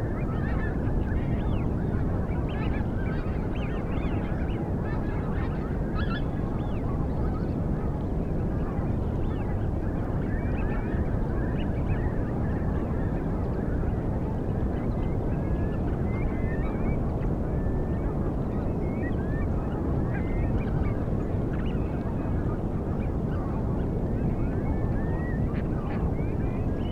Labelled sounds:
Pink-footed Goose (Anser brachyrhynchus)